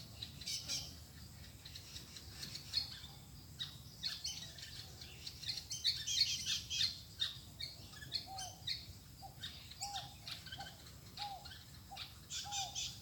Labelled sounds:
Bar-breasted Honeyeater (Ramsayornis fasciatus)
- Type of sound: song